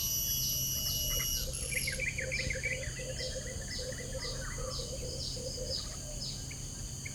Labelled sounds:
Red Collared Dove (Streptopelia tranquebarica)
- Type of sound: song
- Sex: male, uncertain
- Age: adult
- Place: Singapore Kranji Marshes, Singapore
- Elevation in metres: 0
- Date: 2021-04-25 08:30
- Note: Male was calling and displaying on the top of a tall dead tree. No female seen